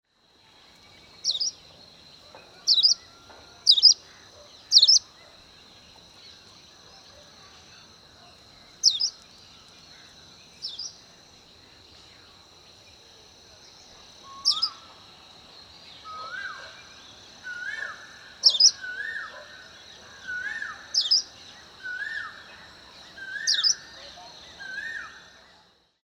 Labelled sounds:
Hume's Leaf Warbler (Phylloscopus humei)